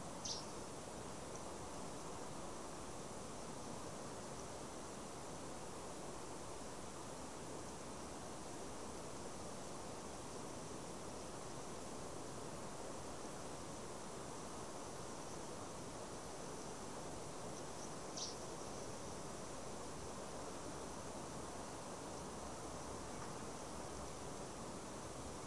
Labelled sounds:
Cetti's Warbler (Cettia cetti)
- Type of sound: song